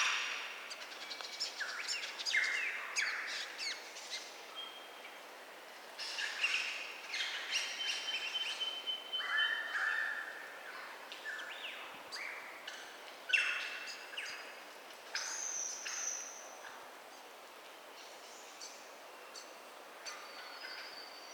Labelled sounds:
Superb Lyrebird (Menura novaehollandiae)
- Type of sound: song